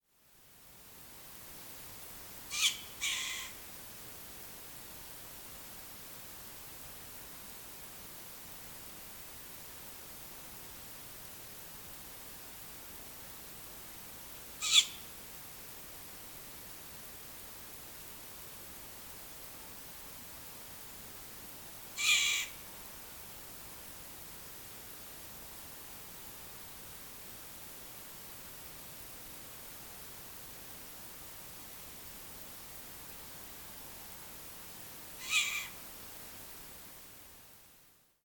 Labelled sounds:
Long-eared Owl (Asio otus)
- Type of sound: call
- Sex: female, uncertain
- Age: adult
- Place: Great Britain (near Little Haywood), Staffordshire, England, United Kingdom
- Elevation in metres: 70
- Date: 2021-11-05 05:42
- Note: Unattended audiomoth recording